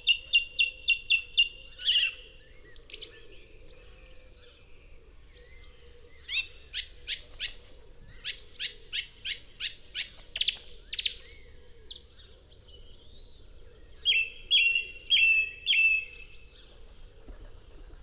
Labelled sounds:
Song Thrush (Turdus philomelos)